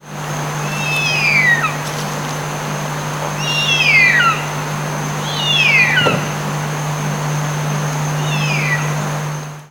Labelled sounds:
Harpy Eagle (Harpia harpyja)
- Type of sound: call
- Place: Serra da Bodoquena, Bonito, Mato Grosso do Sul State, Brazil
- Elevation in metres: 500
- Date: 2005-05-13